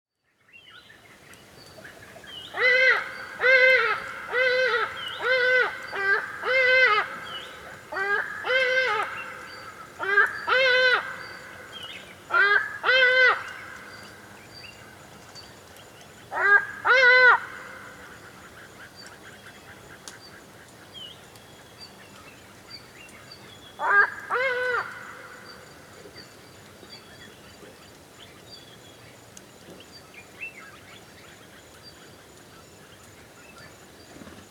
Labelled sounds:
Hadada Ibis (Bostrychia hagedash)
- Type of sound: flight call
- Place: Makhado Local Municipality (near Louis Trichardt), Vhembe District Municipality, Limpopo, South Africa
- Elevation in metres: 1100
- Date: 2023-09-03 17:30